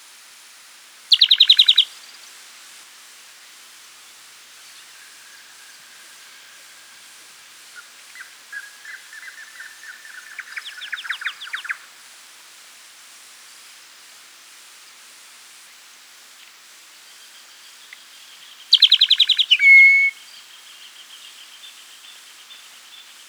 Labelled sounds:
Scarlet-headed Blackbird (Amblyramphus holosericeus)
- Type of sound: song
- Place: Fazenda Rio Negro, Rio Negro, Aquidauana, Mato Grosso do Sul, Brazil
- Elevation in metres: 115
- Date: 1999-06-01 7:40